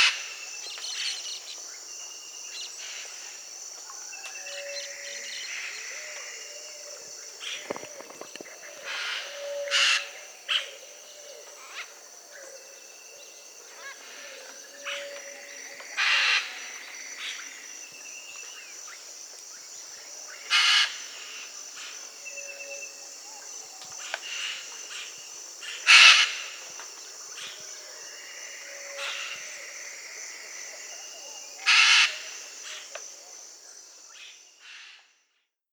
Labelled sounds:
Chestnut-fronted Macaw (Ara severus)